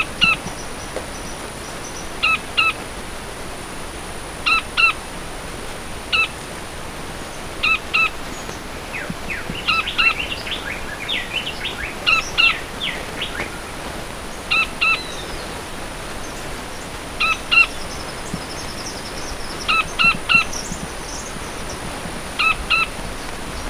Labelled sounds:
Red-and-white Spinetail (Certhiaxis mustelinus)